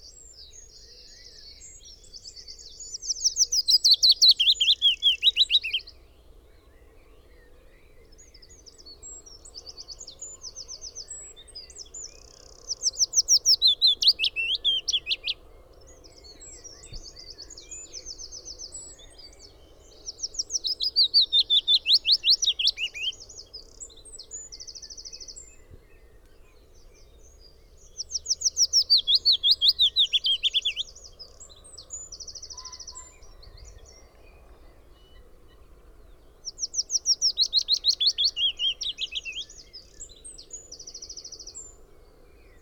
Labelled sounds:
Willow Warbler (Phylloscopus trochilus)
- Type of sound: song